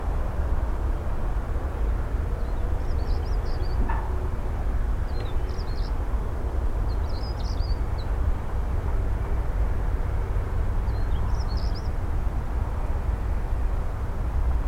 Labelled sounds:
African Stonechat (Saxicola torquatus)
- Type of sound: song
- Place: Chaudfontaine, Liège, Wallonie, Belgium
- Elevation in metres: 100
- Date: 2022-08-20 10:00